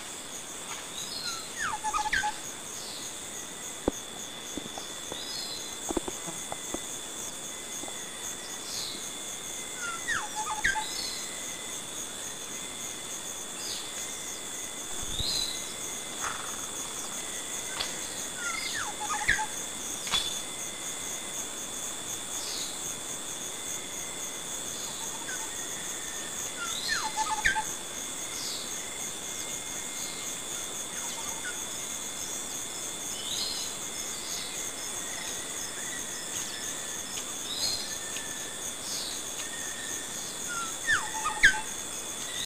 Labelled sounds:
Black-bellied Wren (Pheugopedius fasciatoventris)
- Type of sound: song